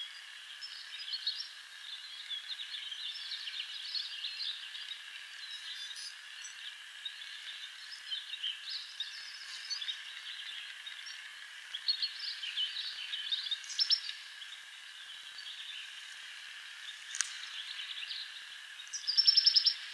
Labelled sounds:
Lawrence's Goldfinch (Spinus lawrencei)